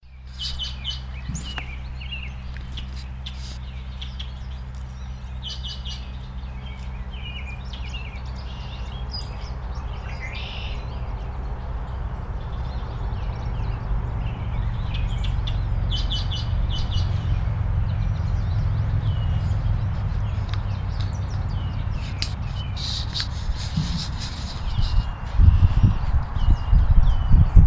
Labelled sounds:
Red-winged Blackbird (Agelaius phoeniceus)
- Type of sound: call, song, atypical call
- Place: Skowhegan, Somerset County, Maine, United States
- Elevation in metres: 90
- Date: 2016-04-16 12:30